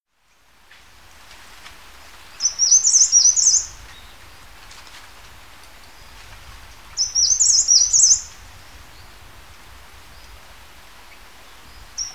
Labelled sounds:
Grey-hooded Warbler (Phylloscopus xanthoschistos)
- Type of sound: song
- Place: Mount Victoria, Myanmar
- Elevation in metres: 1920
- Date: 2019-02-17 08:25